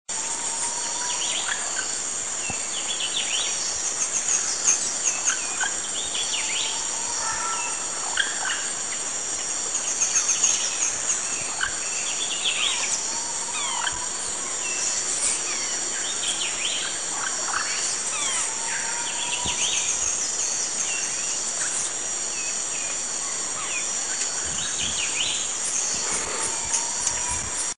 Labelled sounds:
Dusky-capped Greenlet (Pachysylvia hypoxantha)
- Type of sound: song
- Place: Tapajós National Forest, Brazil
- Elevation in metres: 70
- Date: 2001-06-07 08:00